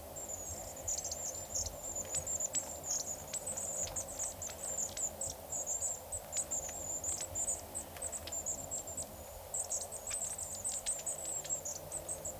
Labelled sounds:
Long-tailed Tit (Aegithalos caudatus)